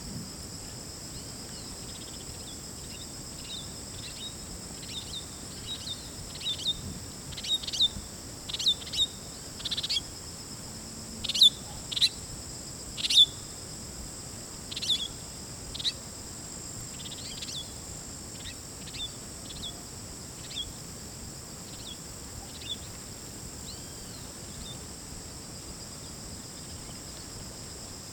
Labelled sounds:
Brown-and-yellow Marshbird (Pseudoleistes virescens)
- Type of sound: flight call, song
- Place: Carlos Pellegrini, Corrientes, Argentina
- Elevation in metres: 70
- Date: 2017-03-31 08:30